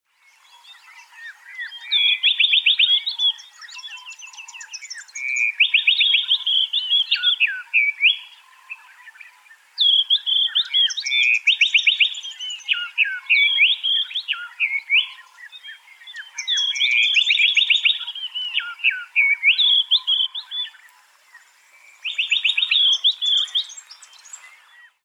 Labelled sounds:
Grey-capped Warbler (Eminia lepida)
- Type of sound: song
- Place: Queen Elizabeth National Park, Bushenyi, Western Region, Uganda
- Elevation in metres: 950
- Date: 2015-03-03 06:12
- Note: Habitat: shrubland, accacia savanna